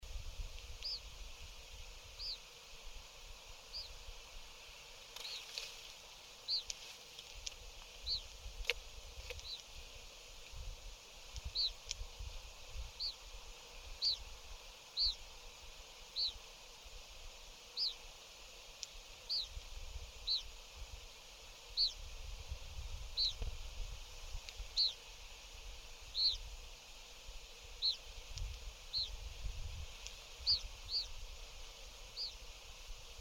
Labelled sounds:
Dark-winged Miner (Geositta saxicolina)
- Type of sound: call
- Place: Casapalca, Huarochirí, Lima Region, Peru
- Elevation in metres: 4700
- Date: 2011-01-10 13:30